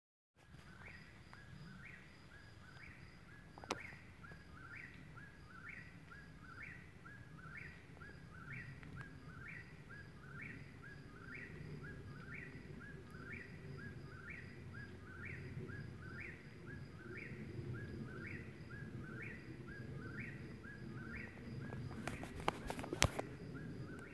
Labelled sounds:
Eastern Whip-poor-will (Antrostomus vociferus)
- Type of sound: song
- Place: Norvell Township, Jackson County, Michigan, United States
- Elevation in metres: 300
- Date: 2019-06-25 22:00
- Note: I played a call for a Chuck-will's-widow and almost immediately the Eastern Whip-poor-will started calling. It then flew in, very close to my location